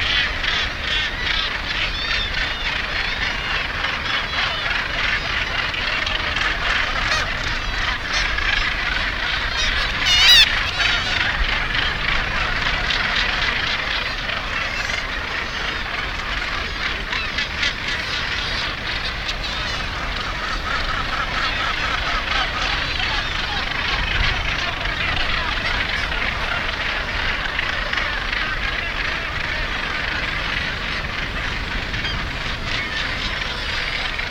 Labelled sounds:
Northern Gannet (Morus bassanus)